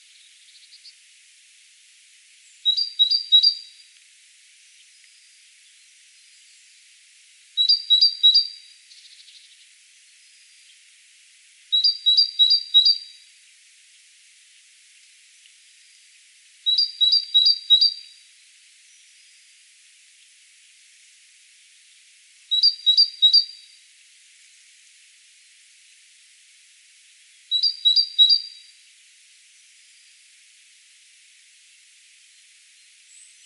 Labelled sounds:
Great Tit (Parus major)
- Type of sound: song